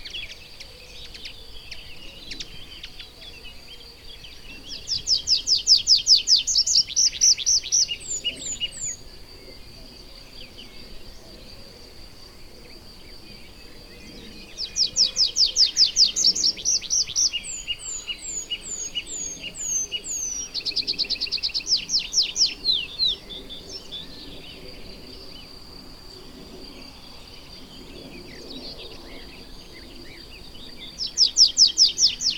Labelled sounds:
Tree Pipit (Anthus trivialis)
- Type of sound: song